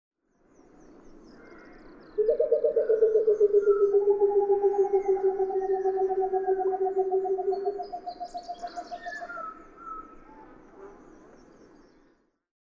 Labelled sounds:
Malagasy Coucal (Centropus toulou)
- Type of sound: duet, song
- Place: Ifaty spiny forest, Toliara, Madagascar
- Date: 2012-10-17 08:00